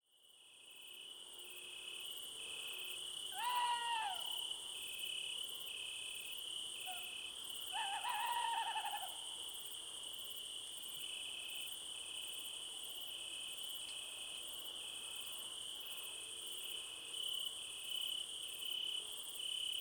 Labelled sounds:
Tawny Owl (Strix aluco)
- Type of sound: song
- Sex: female
- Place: Sierra Oeste (near San Martín de Valdeiglesias), Madrid, Community of Madrid, Spain
- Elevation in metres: 800
- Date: 2022-07-10 00:00
- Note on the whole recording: Bird perched on a Pinus tree. Habitat: Pinus pinea forest